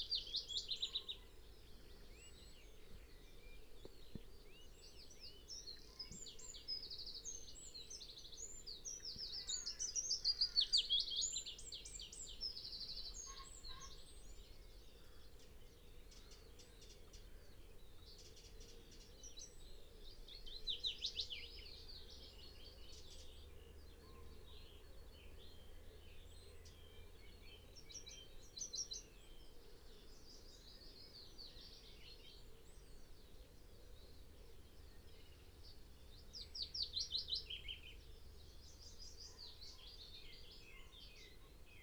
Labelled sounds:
Willow Warbler (Phylloscopus trochilus)
- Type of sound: song